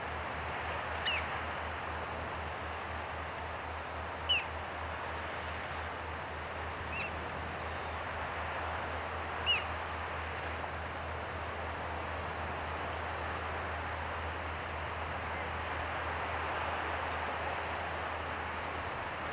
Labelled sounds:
Ruddy Turnstone (Arenaria interpres)
- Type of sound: flight call, nocturnal flight call
- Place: Ouessant, Finistère, Bretagne, France
- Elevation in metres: 30
- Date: 2020-08-16 01:00